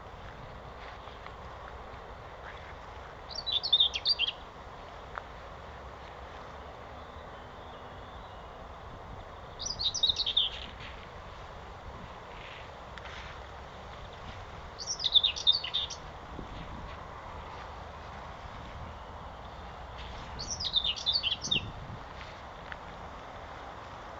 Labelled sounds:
Common Whitethroat (Curruca communis)
- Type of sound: song